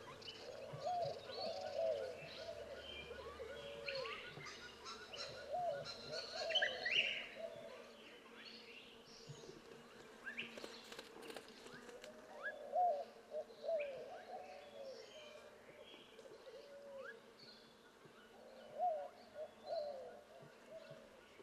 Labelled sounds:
Red-billed Pigeon (Patagioenas flavirostris)
- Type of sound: song